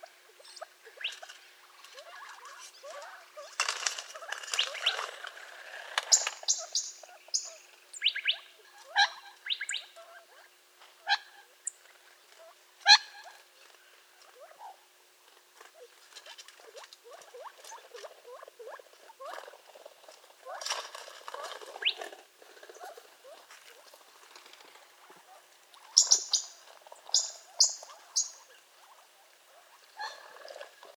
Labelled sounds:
Curve-billed Thrasher (Toxostoma curvirostre)
- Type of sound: dawn calling